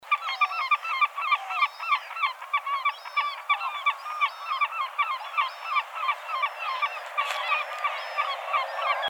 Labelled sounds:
European Herring Gull (Larus argentatus)
- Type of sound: call
- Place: Hammerfest, Hammerfest, Troms og Finnmark, Norway
- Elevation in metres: 20
- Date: 2006-09-12 18:00